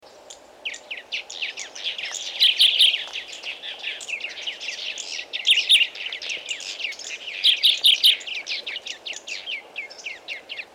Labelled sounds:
Green-capped Eremomela (Eremomela scotops)
- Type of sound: call
- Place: Gosho Park, Marondera, Zimbabwe
- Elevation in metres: 1700
- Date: 2018-07-30 09:00